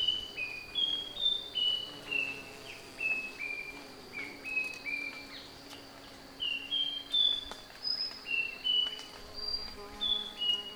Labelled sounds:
Northern Nightingale-Wren (Microcerculus philomela)
- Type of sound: song